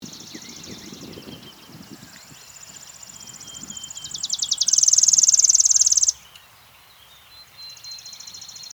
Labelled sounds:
Chipping Sparrow (Spizella passerina)
- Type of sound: song
- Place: Tama (near Burlington), Des Moines, Iowa, United States
- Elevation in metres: 220
- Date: 2019-04-16 10:30
- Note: Fast trill song phrase from XC467080 in order to highlight it